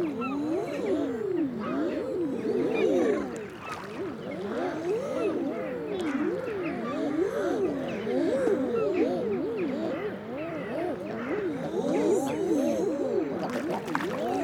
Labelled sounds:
Common Eider (Somateria mollissima)
- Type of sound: call